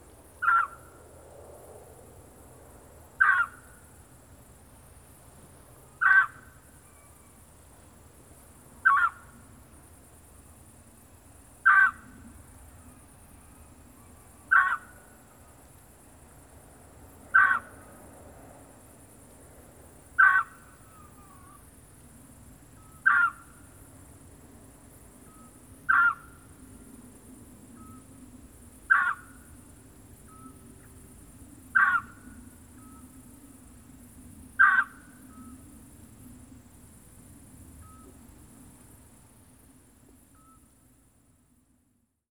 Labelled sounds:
Eurasian Scops Owl (Otus scops)